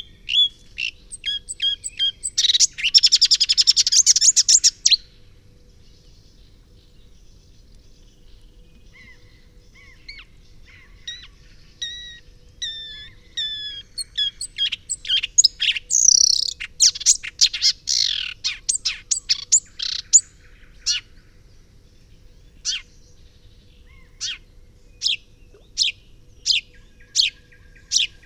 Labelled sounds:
Marsh Warbler (Acrocephalus palustris)
- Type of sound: song